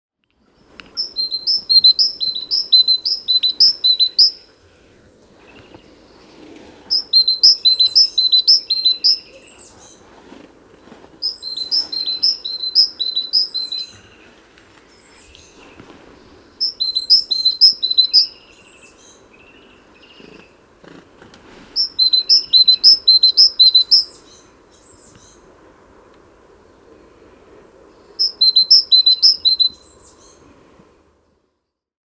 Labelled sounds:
Great Tit (Parus major)
- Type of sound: song
- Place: Høsbjør, Ringsaker, County of Hedmark, Norway
- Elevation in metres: 150
- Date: 2020-02-23 10:37